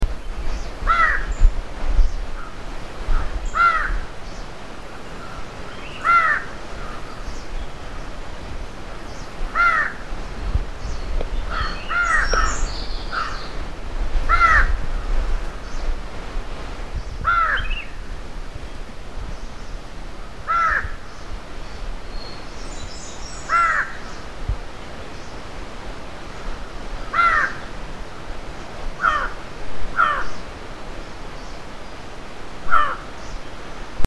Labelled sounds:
Indian Jungle Crow (Corvus culminatus)
- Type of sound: call
- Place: Munnar, Kerala, India
- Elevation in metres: 1500
- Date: 2010-01-15